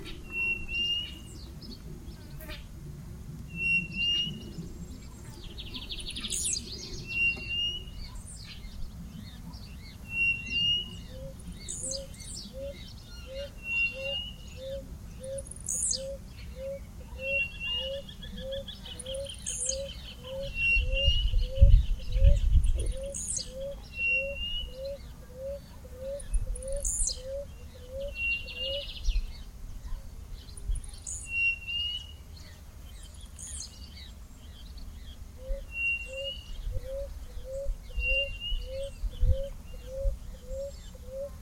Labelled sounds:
White-bellied Nothura (Nothura boraquira)
- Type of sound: song
- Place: Curvelo, Minas Gerais, Brazil
- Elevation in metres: 650
- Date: 2017-01-15 11:11